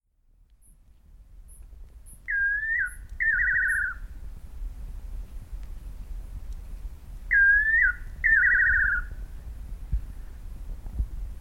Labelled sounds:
Black-shouldered Nightjar (Caprimulgus nigriscapularis)
- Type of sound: song
- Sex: male
- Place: Babanki, Mezam, Northwest, Cameroon
- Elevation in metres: 2100
- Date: 2017-11-30 23:00
- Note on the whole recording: Recording made from a tent:)